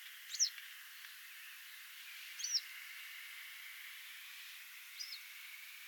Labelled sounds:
Western Yellow Wagtail (Motacilla flava)
- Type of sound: flight call
- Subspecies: flava
- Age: adult
- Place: Herleville, Somme, Hauts-de-France, France
- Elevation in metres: 80
- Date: 2021-04-09 09:00